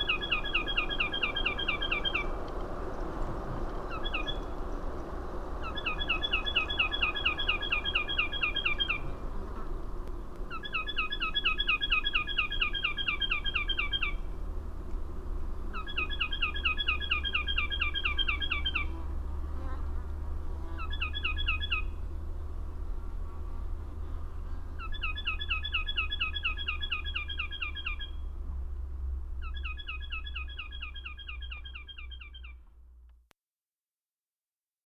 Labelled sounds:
Krüper's Nuthatch (Sitta krueperi)